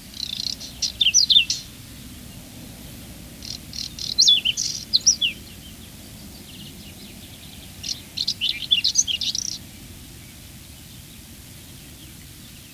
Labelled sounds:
Whinchat (Saxicola rubetra)
- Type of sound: song